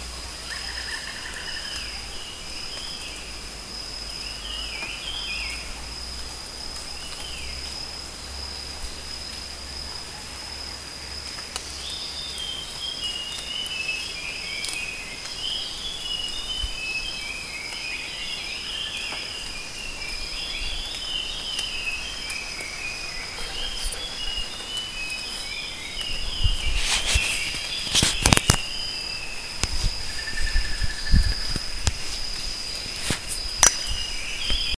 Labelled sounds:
Puff-throated Babbler (Pellorneum ruficeps)